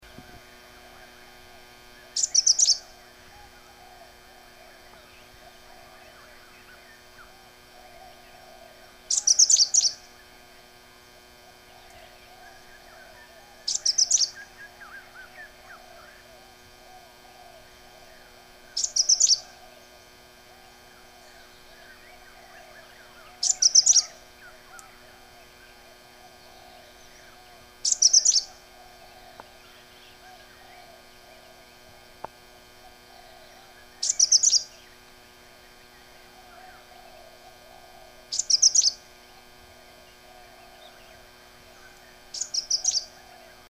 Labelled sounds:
Grey-breasted Prinia (Prinia hodgsonii)
- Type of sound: call, song
- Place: Sorng Rokavorn Community Forest, Oddar Meanchey Province, Cambodia
- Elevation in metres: 60
- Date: 2010-11-27 09:05